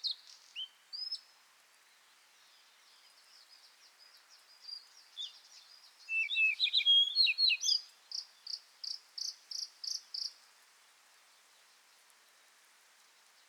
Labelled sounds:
Bluethroat (Luscinia svecica)
- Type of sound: song